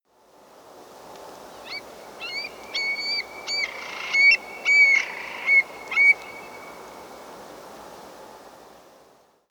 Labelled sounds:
Eurasian Stone-curlew (Burhinus oedicnemus)
- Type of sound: nocturnal flight call
- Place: Tarnos, Landes, Nouvelle-Aquitaine, France
- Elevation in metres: 40
- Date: 2021-04-01 03:45